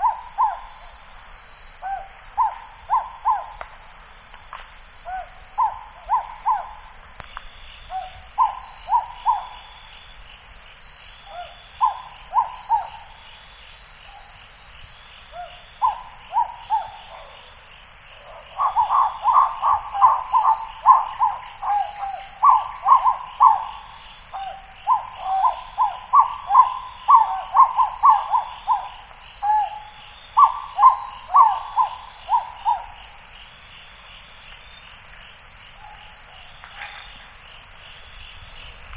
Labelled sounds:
Luzon Hawk-Owl (Ninox philippensis)